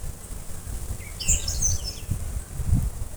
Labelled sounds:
Black-faced Grassquit (Melanospiza bicolor)
- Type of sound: song
- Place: CIEZA UNEFM, Miranda, Falcón, Venezuela
- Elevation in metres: 20
- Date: 2023-11-09 08:30